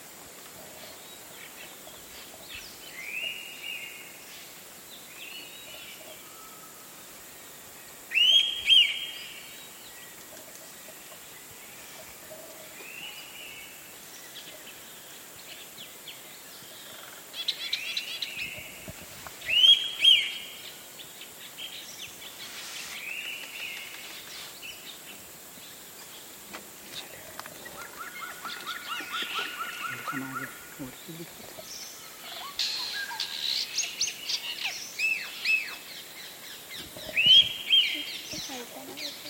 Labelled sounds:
Indian Pitta (Pitta brachyura)
- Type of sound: song
- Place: Pench NP, Madhya Pradesh, India
- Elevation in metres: 460
- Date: 2011-05-26 06:59